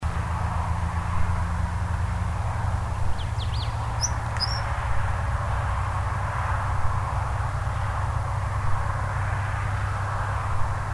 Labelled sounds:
White-winged Black Tyrant (Knipolegus aterrimus)
- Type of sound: song
- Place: Aeropuerto de la ciudad de Catamarca, Catamarca, Argentina
- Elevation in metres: 200
- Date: 2012-04-25